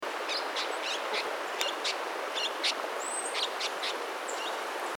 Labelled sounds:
Black-winged Parrot (Hapalopsittaca melanotis)
- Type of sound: call
- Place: Oxapampa, Pasco Region, Peru
- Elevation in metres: 2100
- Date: 2013-09-24 09:11
- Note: Possibly this species